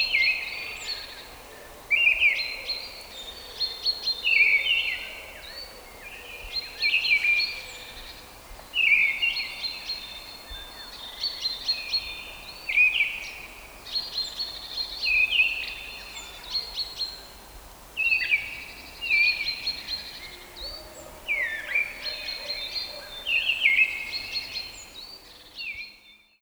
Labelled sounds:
Mistle Thrush (Turdus viscivorus)
- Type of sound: song